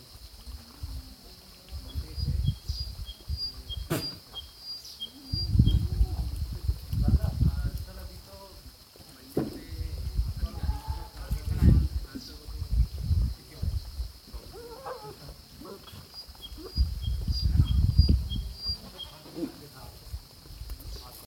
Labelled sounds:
Upland Pipit (Anthus sylvanus)
- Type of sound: song
- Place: Mukteshwar, Nainital, Uttarakhand, India
- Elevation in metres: 2300
- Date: 2018-04-21 11:30
- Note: Three birds were perched on an electric pole and were singing